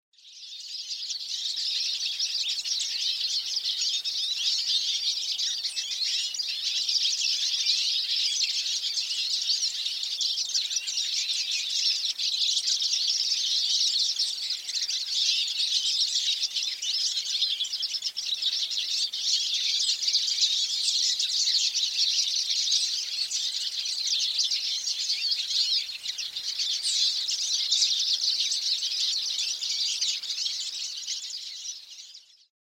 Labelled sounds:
Hooded Siskin (Spinus magellanicus)
- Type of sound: song, song in grouping
- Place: Reserva Otamendi, Campana, Buenos Aires, Argentina